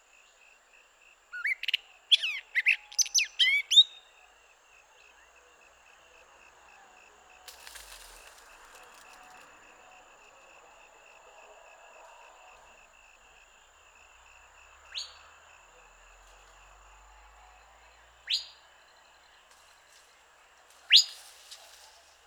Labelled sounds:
Curve-billed Thrasher (Toxostoma curvirostre)